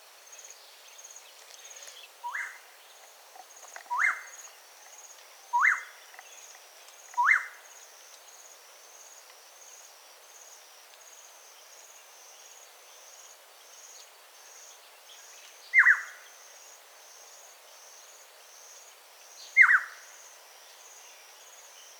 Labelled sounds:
Yellow-crowned Gonolek (Laniarius barbarus)
- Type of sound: song
- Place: Coagri, Quinhámel, Biombo, Guinea-Bissau
- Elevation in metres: 10
- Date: 2019-03-15 07:00